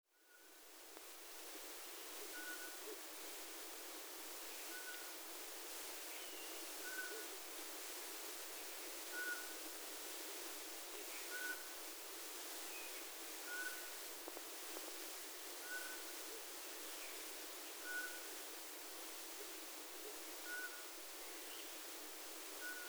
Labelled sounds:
Eurasian Pygmy Owl (Glaucidium passerinum)
- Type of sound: song
- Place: Borås Municipality, Västra Götalands län, Sweden
- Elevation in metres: 150
- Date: 1975-04-21 00:00
- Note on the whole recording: recording is increased by 12 db